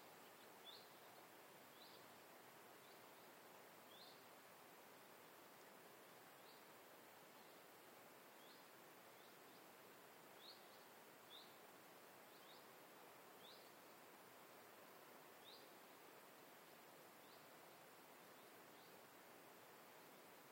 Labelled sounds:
Common Chiffchaff (Phylloscopus collybita)
- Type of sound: call